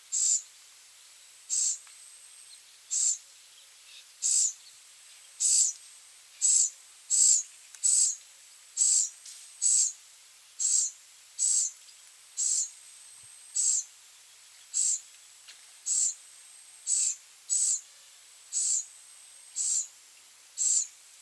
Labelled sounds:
Common Cuckoo (Cuculus canorus)
- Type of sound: begging call